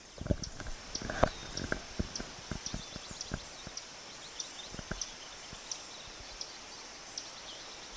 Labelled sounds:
Common Tody-Flycatcher (Todirostrum cinereum)
- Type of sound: call
- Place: TCU Research Station, Costa Rica
- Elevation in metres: 700
- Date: 2011-05-24 06:00
- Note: garden